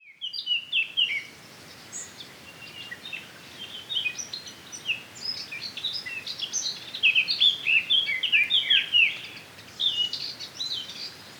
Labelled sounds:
Eurasian Blackcap (Sylvia atricapilla)
- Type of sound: song
- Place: Entroncamento da Ribeira da Assêca e Pego do Inferno, Tavira, Faro, Portugal
- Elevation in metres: 10
- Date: 2020-05-26 09:41